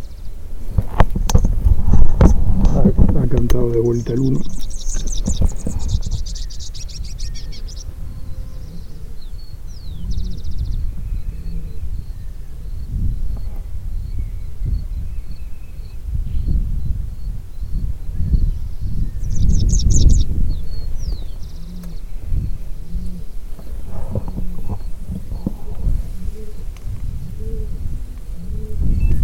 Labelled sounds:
Greater Yellow Finch (Sicalis auriventris)
- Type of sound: song